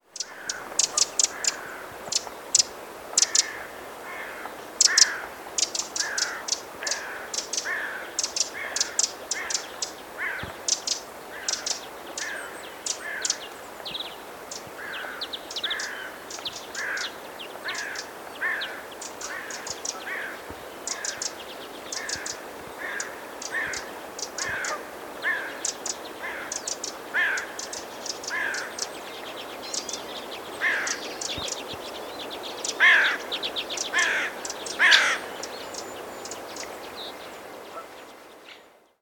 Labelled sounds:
Eurasian Wren (Troglodytes troglodytes)
- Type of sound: alarm call
- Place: Kallvik, Helsinki, Uusimaa, Finland
- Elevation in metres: 0
- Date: 2020-10-12 08:30